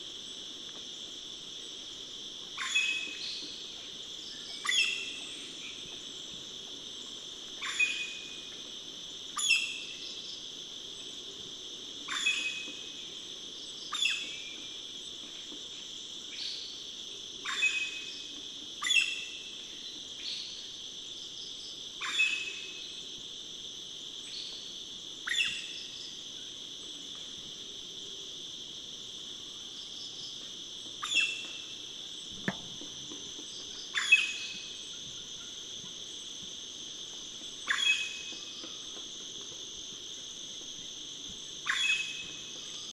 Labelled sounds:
Andaman Woodpecker (Dryocopus hodgei)
- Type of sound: drumming